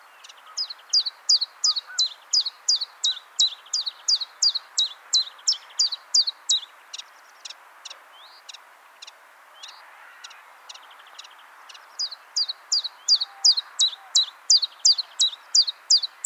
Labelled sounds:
Common Chiffchaff (Phylloscopus collybita)
- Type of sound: call, song
- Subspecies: collybita
- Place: De Held, Groningen, Netherlands
- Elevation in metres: 10
- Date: 2022-05-10 19:30